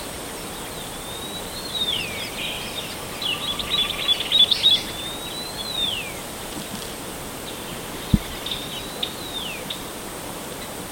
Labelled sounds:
Sunda Bush Warbler (Horornis vulcanius)
- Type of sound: song
- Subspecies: vulcanius
- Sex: male
- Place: Sumowono, Semarang, Jawa Tengah, Indonesia
- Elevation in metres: 1400
- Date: 2015-07-19 08:30
- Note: Intervals between vocalizations shortened